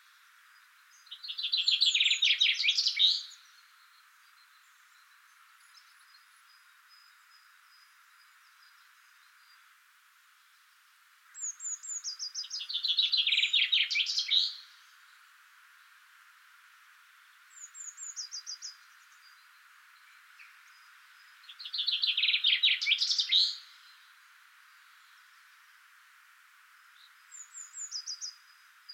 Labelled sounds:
Common Chaffinch (Fringilla coelebs)
- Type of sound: song